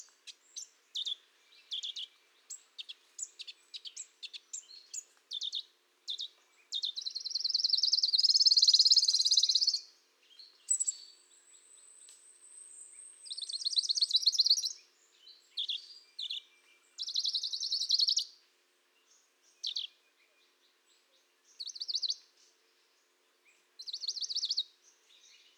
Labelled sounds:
Emei Leaf Warbler (Phylloscopus emeiensis)
- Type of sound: call, song
- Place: Pak Sha O, Sai Kung District, New Territories, Hong Kong, China
- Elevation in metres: 70
- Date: 2017-03-19 07:00
- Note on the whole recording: Evergreen broadleaf secondary forest. Normalised, 12dB HP 1kHz. Probably same individual as XC753218. Certainly same as XC753219